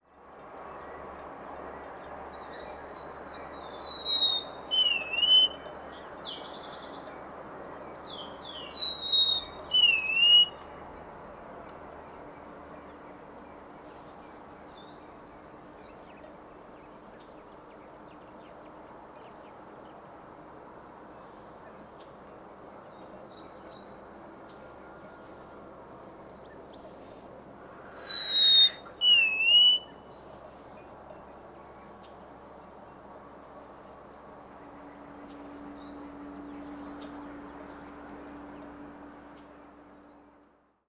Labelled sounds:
Boulder Chat (Pinarornis plumosus)
- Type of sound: song
- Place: NW of Francistown, Botswana
- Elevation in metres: 1100
- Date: 2018-11-22 06:30